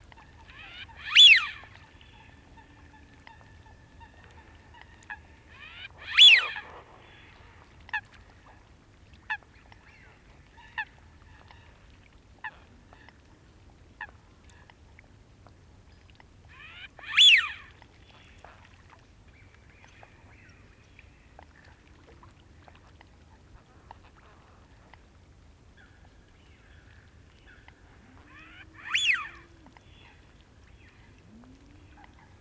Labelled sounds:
Eurasian Wigeon (Mareca penelope)
- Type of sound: call
- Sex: male
- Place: Northumberland, England, United Kingdom
- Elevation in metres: 190
- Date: 1994-11-06 05:30
- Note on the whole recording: whistling call